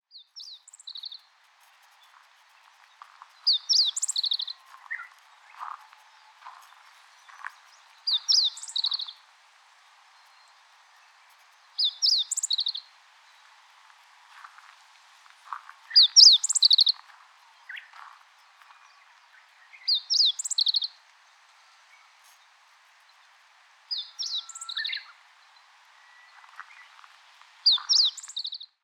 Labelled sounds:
Meadow Bunting (Emberiza cioides)
- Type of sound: song
- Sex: male
- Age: adult
- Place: 三宅島, Tokyo, Japan
- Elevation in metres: 70
- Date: 2023-04-22 09:51